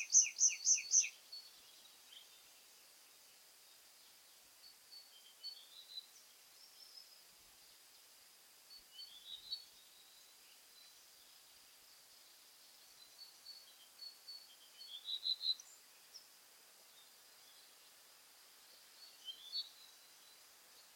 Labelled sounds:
Semicollared Flycatcher (Ficedula semitorquata)
- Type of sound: song